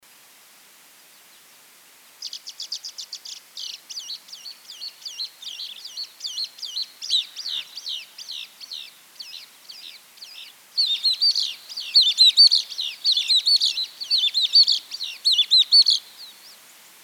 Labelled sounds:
Cape Rockjumper (Chaetops frenatus)
- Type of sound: call, song
- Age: adult
- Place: Theewaterskloof Local Municipality, Overberg District Municipality, Western Cape, South Africa
- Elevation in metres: 550
- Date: 2019-10-19 08:05